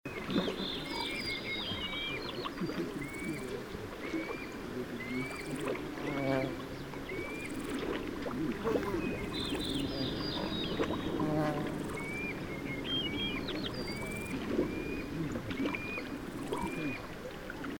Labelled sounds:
Amur Falcon (Falco amurensis)
- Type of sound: call
- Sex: female
- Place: Binder, Khentii, Mongolia
- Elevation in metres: 600
- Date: 2015-06-21 14:00